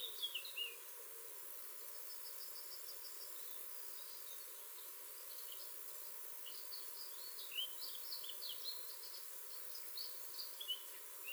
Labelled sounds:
Eurasian Blackcap (Sylvia atricapilla)
- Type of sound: song